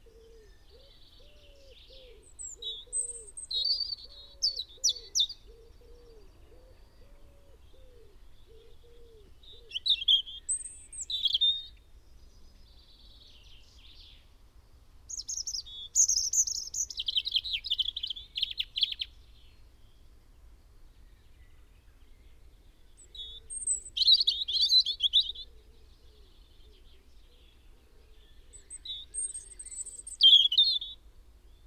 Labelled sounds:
European Robin (Erithacus rubecula)
- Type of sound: song